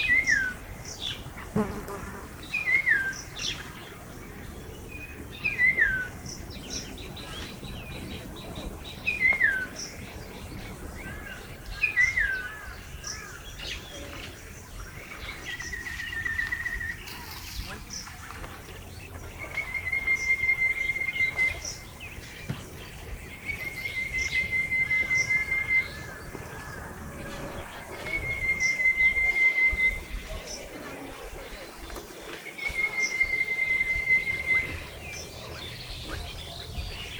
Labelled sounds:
Common Iora (Aegithina tiphia)